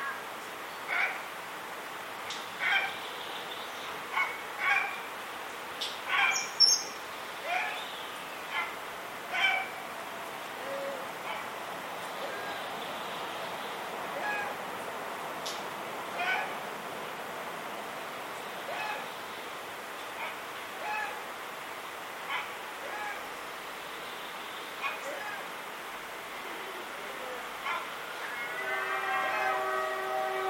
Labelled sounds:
Great Black-backed Gull (Larus marinus)
- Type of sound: call